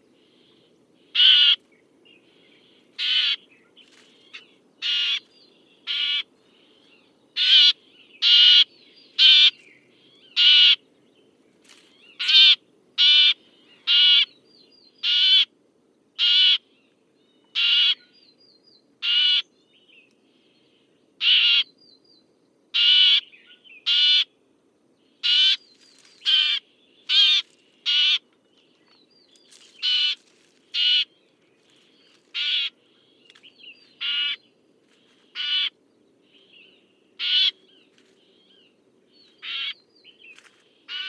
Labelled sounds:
Chinese Grassbird (Graminicola striatus)